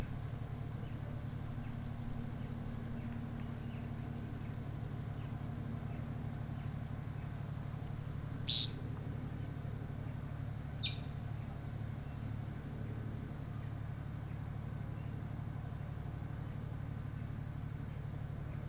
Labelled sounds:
Paperbark Flycatcher (Myiagra nana)
- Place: Broome Bird Observatory, Western Australia, Australia
- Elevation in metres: 20
- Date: 2022-04-19 07:00